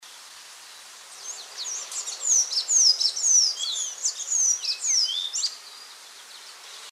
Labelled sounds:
Sayaca Tanager (Thraupis sayaca)
- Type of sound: song
- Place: Parotani, Cochabamba, Bolivia
- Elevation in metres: 2500
- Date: 2021-02-24 14:32
- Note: DCB 829-13b